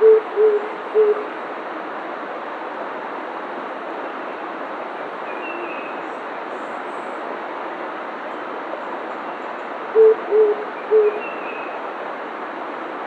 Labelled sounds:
Amethyst Brown Dove (Phapitreron amethystinus)
- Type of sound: song